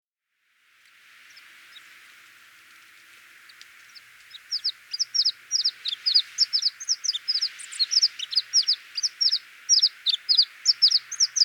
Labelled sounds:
Glossy Flowerpiercer (Diglossa lafresnayii)
- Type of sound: song
- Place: Paramo Navarco, Quindio/Tolima, Colombia
- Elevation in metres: 3200
- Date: 2010-01-03 13:15